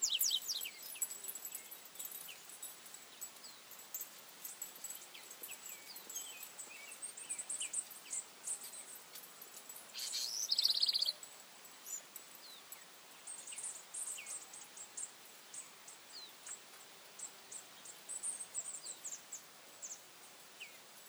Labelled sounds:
Bewick's Wren (Thryomanes bewickii)